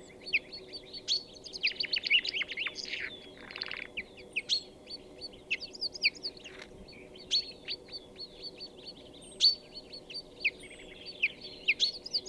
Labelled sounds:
Common Chaffinch (Fringilla coelebs)
- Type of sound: song